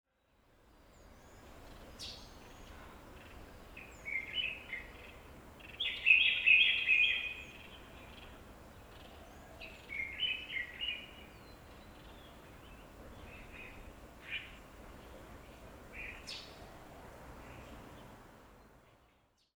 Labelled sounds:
Light-vented Bulbul (Pycnonotus sinensis)
- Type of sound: call, song
- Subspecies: sinensis
- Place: Tianlin Community, Shanghai, China
- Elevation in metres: 10
- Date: 2022-06-09 05:45